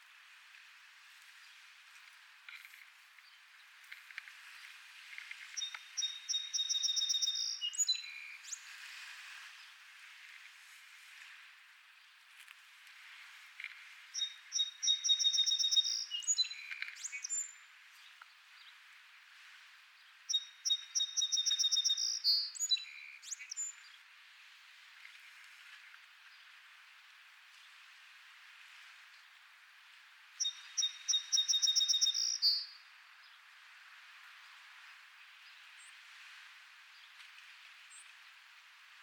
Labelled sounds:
Song Sparrow (Melospiza melodia)
- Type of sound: song